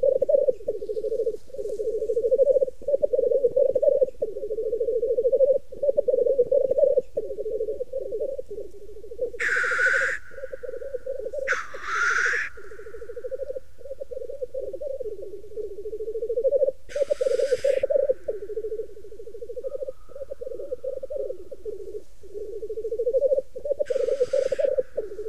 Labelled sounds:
Black Grouse (Lyrurus tetrix)
- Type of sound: song